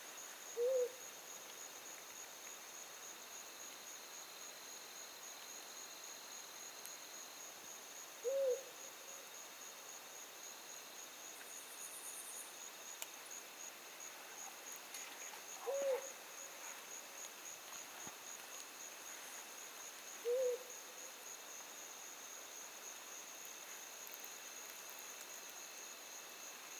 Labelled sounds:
Mottled Wood Owl (Strix ocellata)
- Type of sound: call